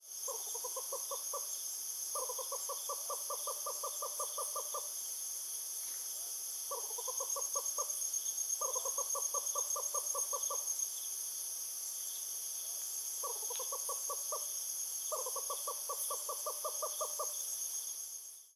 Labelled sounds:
Andaman Scops Owl (Otus balli)
- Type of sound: song
- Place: Kalatang, South Andaman County, Andaman and Nicobar Islands, India
- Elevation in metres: 90
- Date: 2022-12-12 18:00